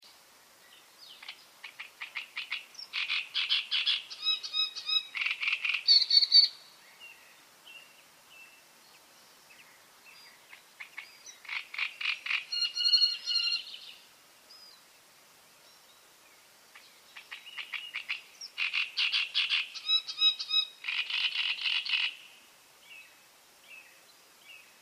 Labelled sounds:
Great Reed Warbler (Acrocephalus arundinaceus)
- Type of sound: song
- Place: Purkebolvatnet, Austrheim, Hordaland, Norway
- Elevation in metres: 5
- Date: 2011-06-02 20:30